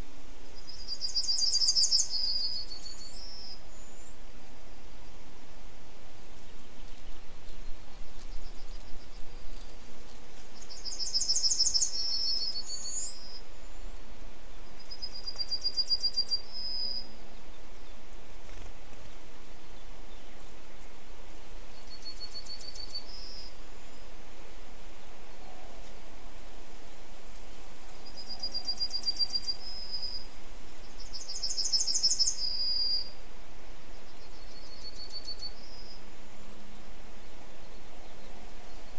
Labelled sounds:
Yellowhammer (Emberiza citrinella)
- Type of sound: song